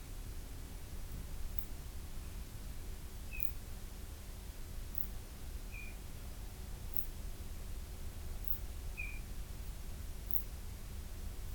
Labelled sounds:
Eurasian Dotterel (Charadrius morinellus)
- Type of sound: Nocturnal Flight Call
- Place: Ternate (near Pacit), Provincia di Varese, Lombardia, Italy
- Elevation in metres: 300
- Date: 2017-09-05 22:50